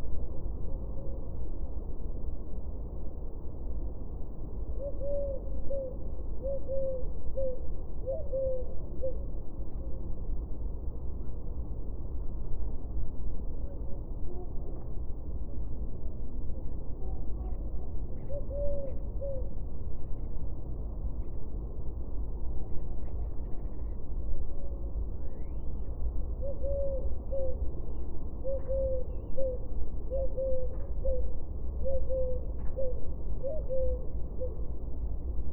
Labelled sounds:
Eurasian Collared Dove (Streptopelia decaocto)
- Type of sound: song